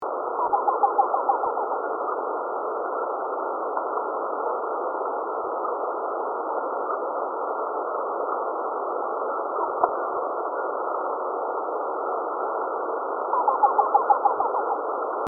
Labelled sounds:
Grey-capped Cuckoo (Coccyzus lansbergi)
- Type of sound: song
- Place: Ayampe, Manabi, Ecuador
- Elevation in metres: 50
- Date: 2008-01-15 17:00
- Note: very heavily filtered and amplified; song was very distant